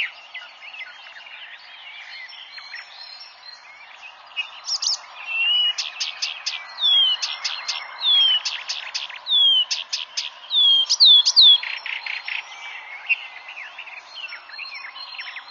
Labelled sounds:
Blyth's Reed Warbler (Acrocephalus dumetorum)